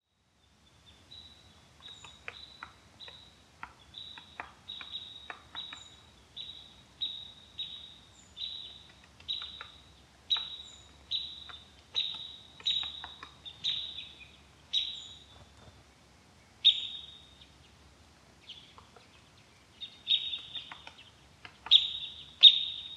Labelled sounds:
Parrot Crossbill (Loxia pytyopsittacus)
- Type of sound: flight call
- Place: Stor-Bränntjärnmyran, Vindeln Municipality, Västerbottens län, Sweden
- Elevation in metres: 220
- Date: 2023-09-29 08:30
- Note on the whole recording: SNR 52dB (ISO/ITU). Call type N21